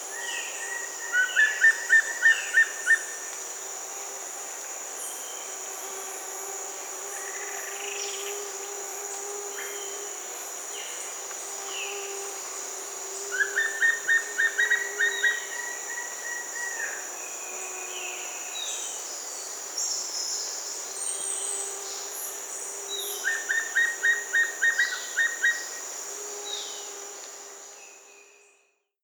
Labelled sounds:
Wing-barred Piprites (Piprites chloris)
- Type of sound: song
- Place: Reserva Natural La Isla Escondida, Orito, Putumayo, Colombia
- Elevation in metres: 850
- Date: 2018-12-29 09:00